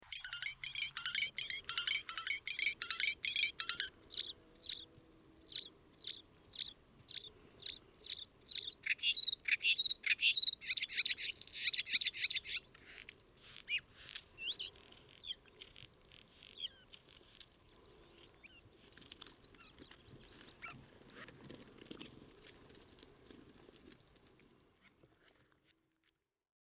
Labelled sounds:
Bluethroat (Luscinia svecica)
- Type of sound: song
- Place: Folldal kommune, Innlandet, Norway
- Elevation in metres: 1000
- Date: 2021-06-01 12:28